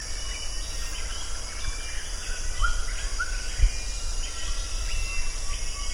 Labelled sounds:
Greater Racket-tailed Drongo (Dicrurus paradiseus)
- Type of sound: call
- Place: Planted Forests Zone, Wildlife Buffer, Sarawak, Malaysia
- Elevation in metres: 55
- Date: 2011-03-20 06:03